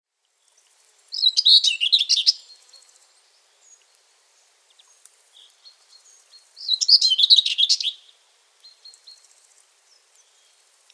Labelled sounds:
Common Whitethroat (Curruca communis)
- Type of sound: song
- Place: Lümanda vald, Saaremaa, Estonia
- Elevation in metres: 0
- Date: 2017-07-14 07:50